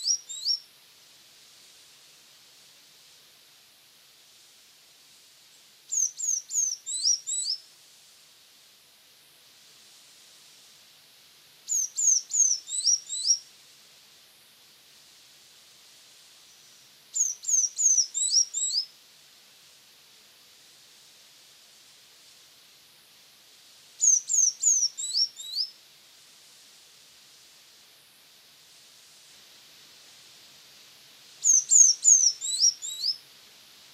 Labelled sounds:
Chestnut-headed Tanager (Thlypopsis pyrrhocoma)